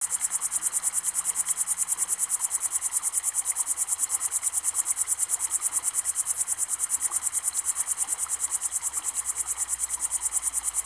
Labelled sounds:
Upland Green Bush-cricket (Tettigonia cantans)
- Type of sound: calling song
- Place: Belgium, Mortehan, Camping les Ochay
- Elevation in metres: 250
- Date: 1994-08-18